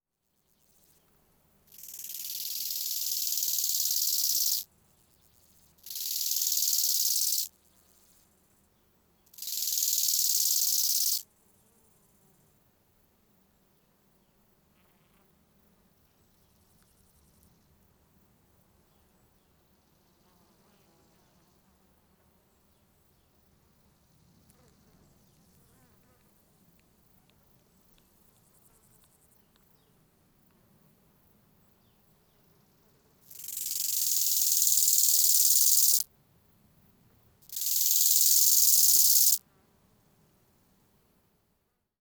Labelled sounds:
Chorthippus biguttulus
- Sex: male
- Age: adult
- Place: Kreisfreie Stadt Jena (near Jena), Thuringia, Germany
- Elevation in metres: 380
- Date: 2023-09-11 12:30
- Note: 28°C 1m/s wind clear sky